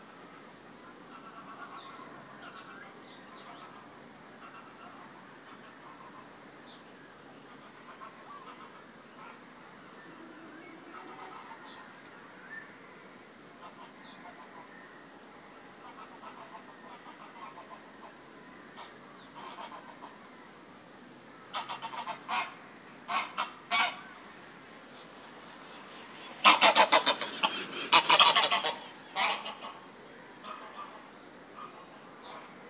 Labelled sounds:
Greylag Goose (Anser anser)
- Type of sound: call, flight call
- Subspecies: anser
- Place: Knott End-on-Sea, Fylde, Lancashire, England, United Kingdom
- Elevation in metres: 0
- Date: 2021-03-05 06:33